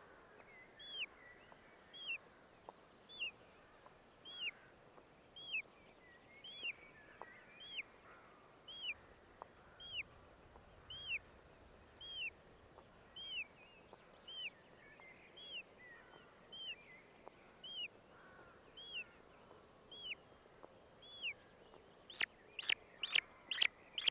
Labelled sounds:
Western Osprey (Pandion haliaetus)